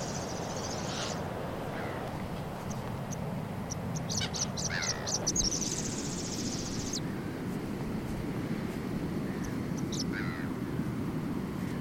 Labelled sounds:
Peruvian Pipit (Anthus peruvianus)
- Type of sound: song